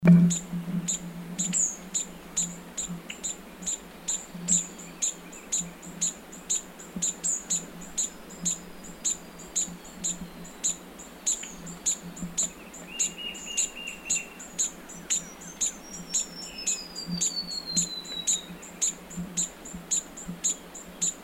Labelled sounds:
Green-crowned Plovercrest (Stephanoxis lalandi)
- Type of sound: song
- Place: Serra do Mar State Park. Curucutú, Brazil
- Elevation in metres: 800
- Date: 2010-10-11 07:00